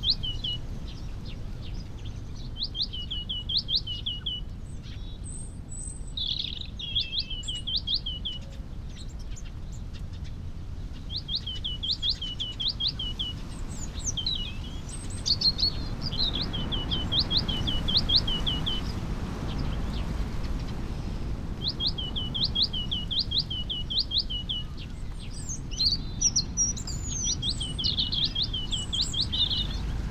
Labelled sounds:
Great Tit (Parus major)
- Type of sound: call